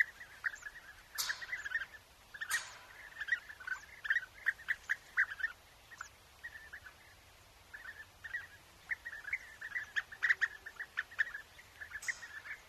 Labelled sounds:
European Bee-eater (Merops apiaster)